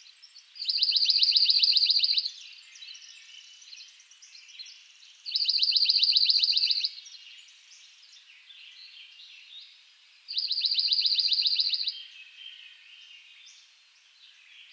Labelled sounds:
Dark-eyed Junco (Junco hyemalis)
- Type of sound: song